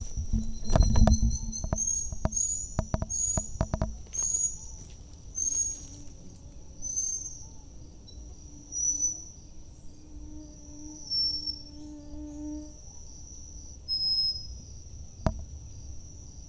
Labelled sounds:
Southern Nightingale-Wren (Microcerculus marginatus)
- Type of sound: song
- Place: Rancho Naturalista, Costa Rica
- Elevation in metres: 950
- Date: 2017-09-02 09:30
- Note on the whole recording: Bird singing naturally. Left recorder on to obtain it's entire song